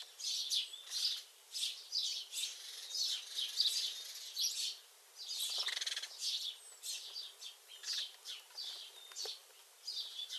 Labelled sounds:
House Sparrow (Passer domesticus)